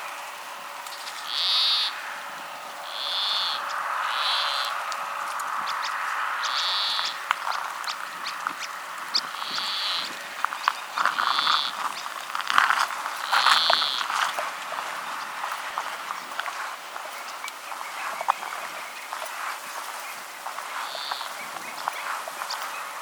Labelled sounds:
Peruvian Plantcutter (Phytotoma raimondii)
- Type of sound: song?